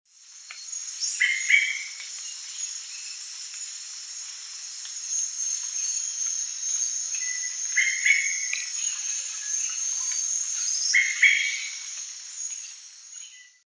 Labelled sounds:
Lawrence's Thrush (Turdus lawrencii)
- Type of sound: call
- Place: Sucumbíos: 'Sacha Lodge', n bank Río Napo, Ecuador
- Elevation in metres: 220